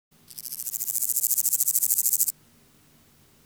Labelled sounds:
Lesser Mottled Grasshopper (Stenobothrus stigmaticus)
- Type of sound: calling song
- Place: N.P.Veluwezoom, Beekhuizerhei, Netherlands
- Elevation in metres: 85
- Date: 1992-09-09